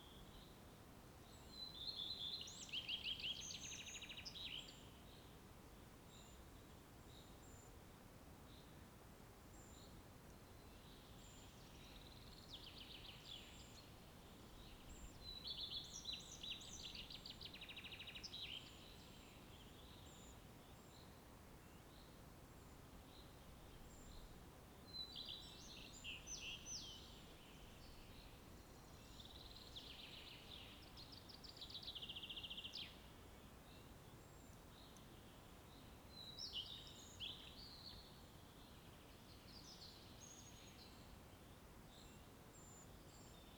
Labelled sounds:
Common Redstart (Phoenicurus phoenicurus)
- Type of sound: song